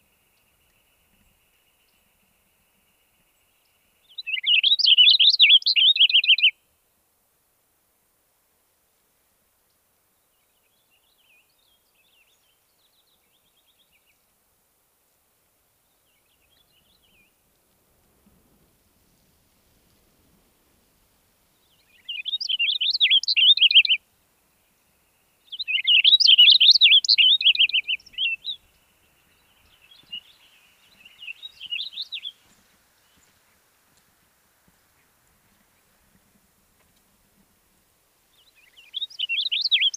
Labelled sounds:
Purple Finch (Haemorhous purpureus)
- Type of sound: song